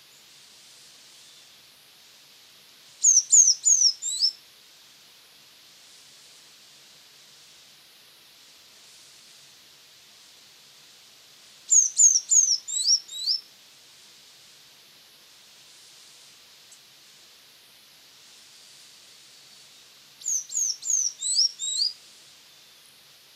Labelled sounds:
Chestnut-headed Tanager (Thlypopsis pyrrhocoma)